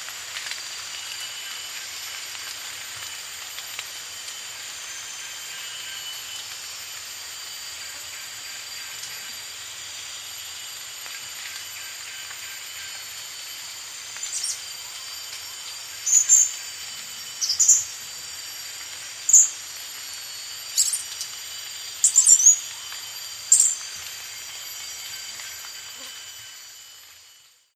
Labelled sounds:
Rufous-chested Flycatcher (Ficedula dumetoria)
- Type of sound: call